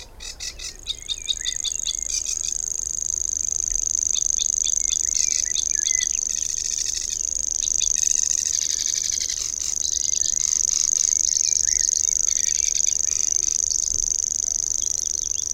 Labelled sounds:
Sedge Warbler (Acrocephalus schoenobaenus)
- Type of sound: song